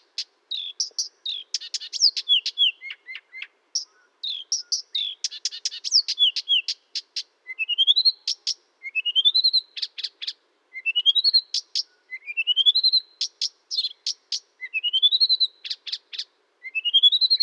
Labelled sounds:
Blyth's Reed Warbler (Acrocephalus dumetorum)
- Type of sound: song